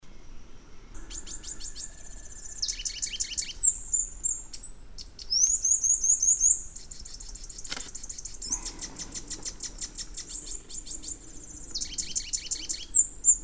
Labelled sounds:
Temminck's Seedeater (Sporophila falcirostris)
- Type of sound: song
- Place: Boa Nova, BA - wet forest, Brazil
- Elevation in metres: 700
- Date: 2002-07-24 10:55
- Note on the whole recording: humid forest - same bird as recorded in XC84804 - calls by second bird at start of cut also S. falcirostris or a different species?